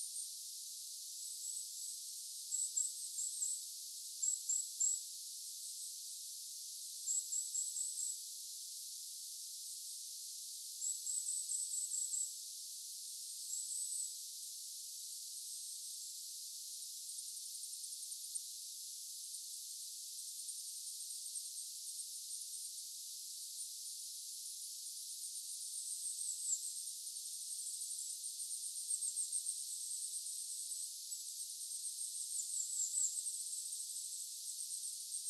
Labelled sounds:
Goldcrest (Regulus regulus)
- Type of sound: call